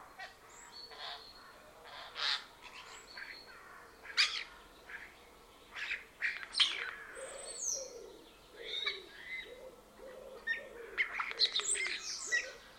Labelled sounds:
Common Starling (Sturnus vulgaris)
- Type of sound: song